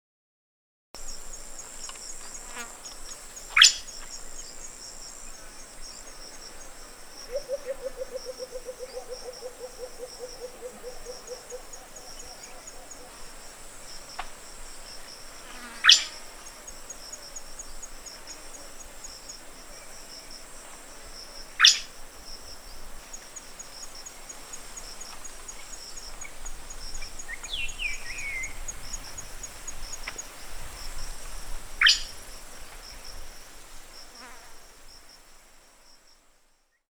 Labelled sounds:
Tawny Grassbird (Cincloramphus timoriensis)
- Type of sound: call
- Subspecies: tweeddalei
- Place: Hamut, Baliuag, Sierra Madre Mountains, Luzon, Philippines
- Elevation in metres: 500